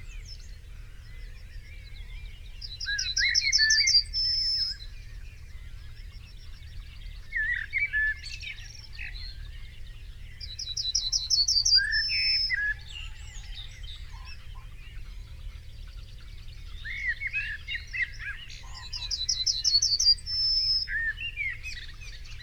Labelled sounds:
Yellowhammer (Emberiza citrinella)
- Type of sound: song